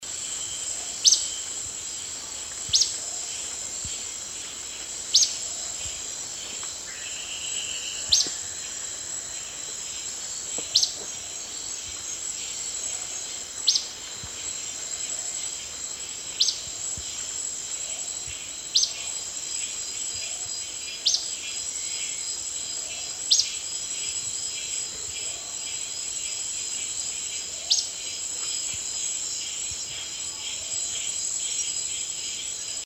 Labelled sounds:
Acadian Flycatcher (Empidonax virescens)
- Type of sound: call
- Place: Esmeraldas: Canandé, Ecuador
- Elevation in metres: 330
- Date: 2004-10-27 17:50
- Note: O. Jahn id. Orchard in humid forest